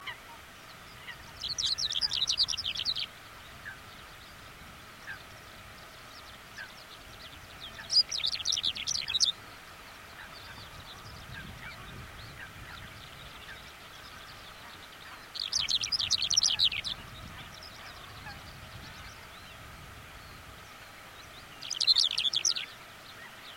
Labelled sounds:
Asian Short-toed Lark (Alaudala cheleensis)
- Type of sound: song
- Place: Bayankhongor, Mongolia
- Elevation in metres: 1200
- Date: 2017-05-25 09:00